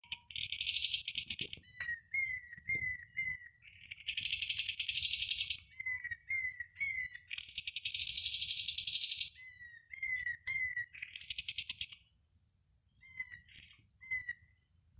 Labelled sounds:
Short-tailed Babbler (Pellorneum malaccense)
- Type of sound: call
- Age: adult
- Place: Kahayan Tengah, Pulang Pisau Regency, Central Kalimantan, Indonesia
- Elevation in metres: 30
- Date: 2022-06-16 09:30
- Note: maybe call for female; see two individu